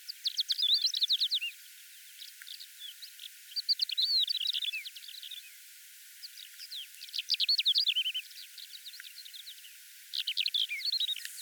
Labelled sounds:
Greater Short-toed Lark (Calandrella brachydactyla)
- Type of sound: song